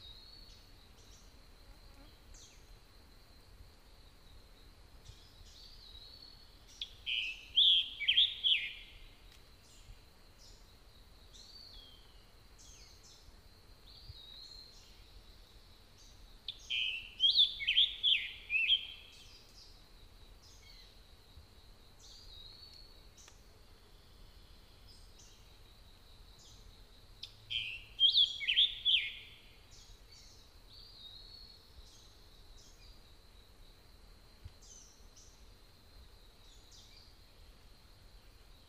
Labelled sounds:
Scarlet Tanager (Piranga olivacea)